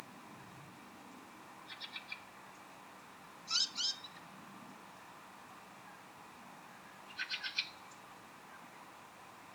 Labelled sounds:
Fieldfare (Turdus pilaris)
- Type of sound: nocturnal flight call
- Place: Skanörs södra stadspark, Vellinge Municipality, Skåne län, Sweden
- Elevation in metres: 0
- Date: 2020-10-30 06:07